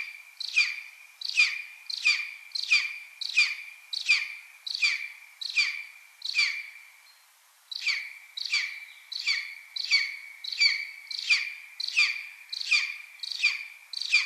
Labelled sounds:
Lesser Spotted Eagle (Clanga pomarina)
- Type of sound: call